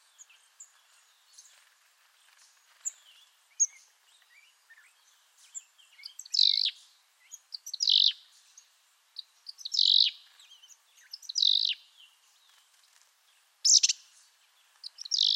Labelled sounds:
Mexican Chickadee (Poecile sclateri)